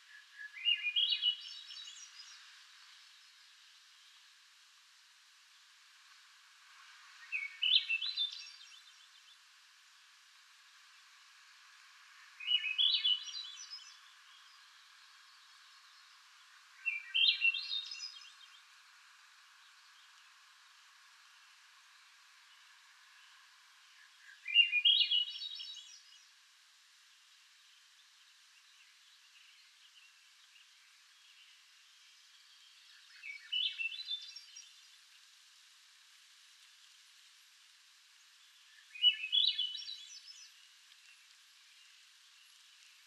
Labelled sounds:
Swainson's Thrush (Catharus ustulatus)